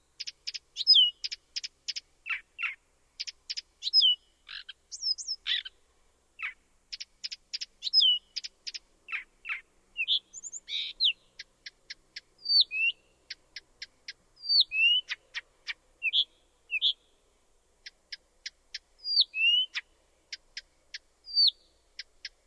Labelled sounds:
Blyth's Reed Warbler (Acrocephalus dumetorum)
- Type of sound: song